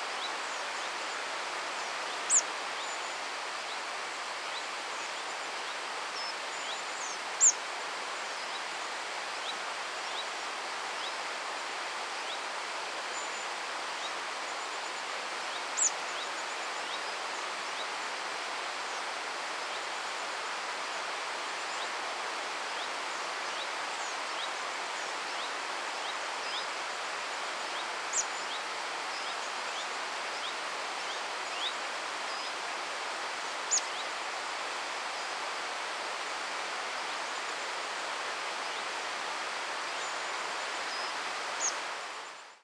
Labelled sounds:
Marsh Tit (Poecile palustris)
- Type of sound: call